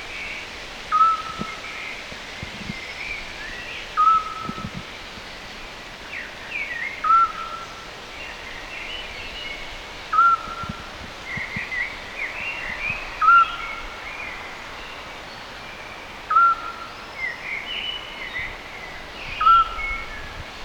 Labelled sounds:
Eurasian Scops Owl (Otus scops)
- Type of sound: song